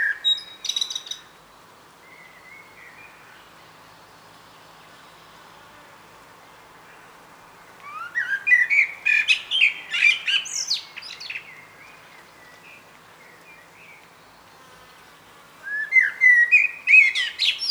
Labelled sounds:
Common Blackbird (Turdus merula)
- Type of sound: song